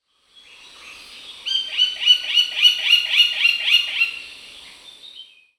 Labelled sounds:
Bay Woodpecker (Blythipicus pyrrhotis)
- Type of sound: song
- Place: Kaeng Krachan National Park, KM 26-29, Phetchaburi, Thailand
- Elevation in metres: 900
- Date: 2016-04-24 07:30